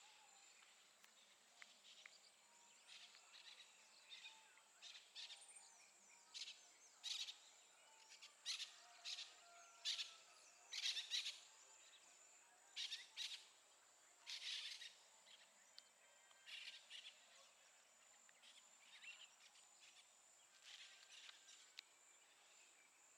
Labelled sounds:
Brown-throated Parakeet (Eupsittula pertinax)
- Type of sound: flight call
- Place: Cereté, Córdoba, Colombia
- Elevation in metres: 10
- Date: 2016-05-08 18:20